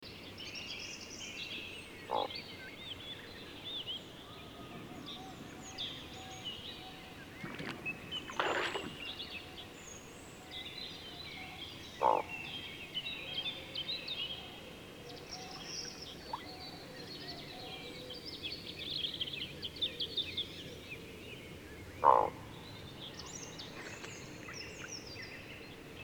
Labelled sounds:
Black-throated Loon (Gavia arctica)
- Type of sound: call
- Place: Sweden Stora Valsjön, Unden, Västergötland, Sweden
- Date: 2010-04-27 20:34